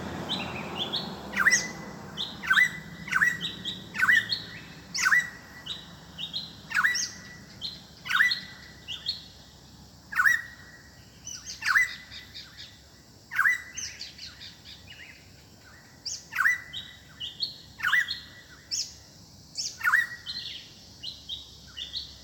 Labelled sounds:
White-throated Honeyeater (Melithreptus albogularis)
- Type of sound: dawn song